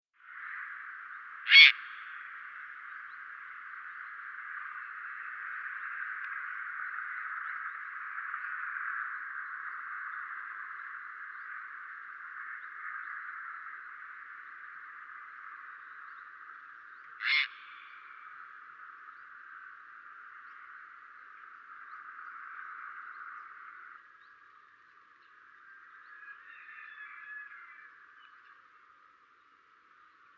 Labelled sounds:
Grey Heron (Ardea cinerea)
- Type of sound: flight call
- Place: Baaigemkouter, Munte, Oost-Vlaanderen, Belgium
- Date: 2007-09-15 08:10